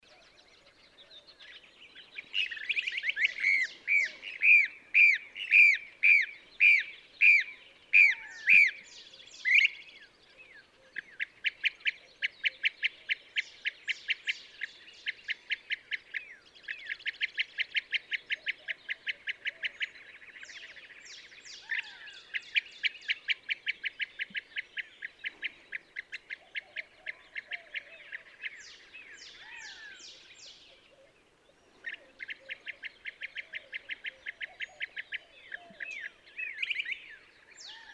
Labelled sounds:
Brown-crested Flycatcher (Myiarchus tyrannulus)
- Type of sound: call
- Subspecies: magister
- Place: Portal, Arizona, United States
- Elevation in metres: 1400
- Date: 2015-05-22 05:04
- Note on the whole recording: missed the first burst of post-dawn-song calling, this being the second and onward, from inside mesquites and, mostly, perched in a leafless acacia, foraging occasionally, but mostly calling; flew off to riparian after this